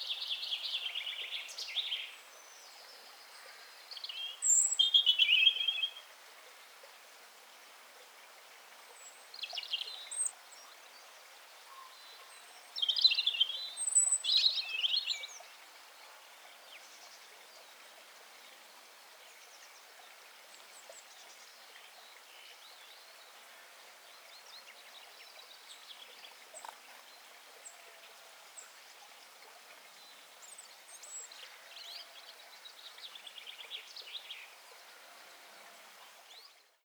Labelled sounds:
Common Chaffinch (Fringilla coelebs)
- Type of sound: song